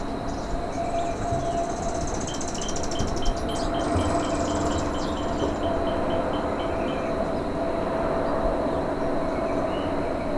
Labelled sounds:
Blue-headed Sapphire (Chrysuronia grayi)
- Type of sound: dawn song
- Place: El Juncal-Pusir Grande (Valle del Chota), Ecuador
- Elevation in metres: 1700
- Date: 2023-10-14 05:47